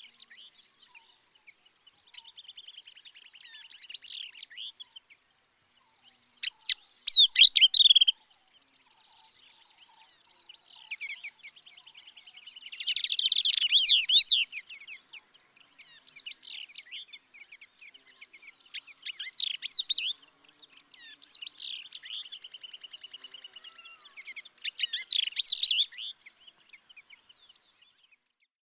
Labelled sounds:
Yellow-eyed Babbler (Chrysomma sinense)